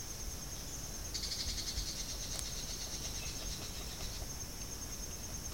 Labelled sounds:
Brown Shrike (Lanius cristatus)
- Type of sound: call
- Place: SAFE project, Sabah, Borneo, Malaysia
- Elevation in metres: 400
- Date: 2019-11-08 07:10
- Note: ID certainty 90%. Recorded along on old logging road, very open area with a lot of Macaranga trees around